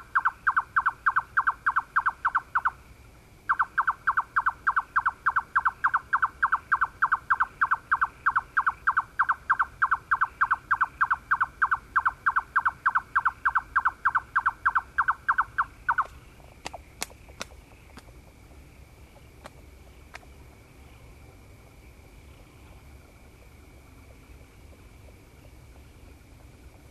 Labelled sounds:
Red-necked Nightjar (Caprimulgus ruficollis)